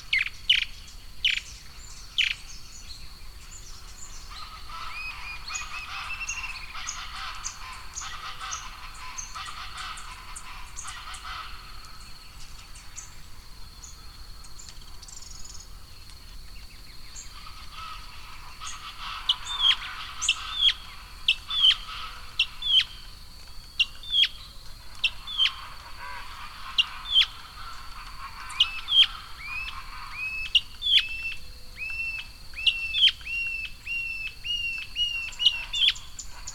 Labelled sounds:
Rusty-backed Antwren (Formicivora rufa)
- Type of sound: ID certainty 100%. (Archiv. tape 379 side A track 25 seq. A)